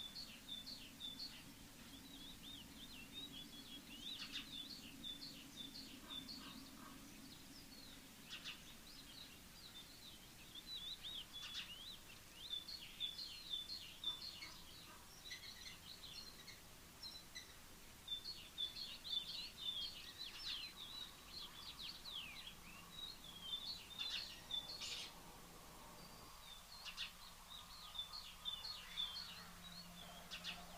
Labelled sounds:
Lesser Kestrel (Falco naumanni)